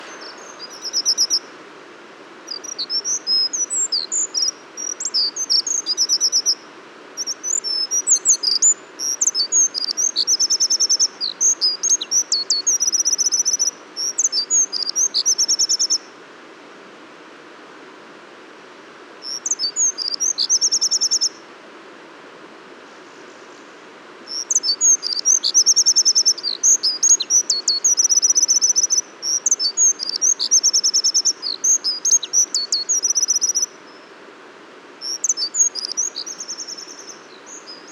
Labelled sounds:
Plumbeous Water Redstart (Phoenicurus fuliginosus)
- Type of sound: song
- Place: Dajia River, Taiwan
- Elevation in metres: 1700
- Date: 2020-01-21 10:00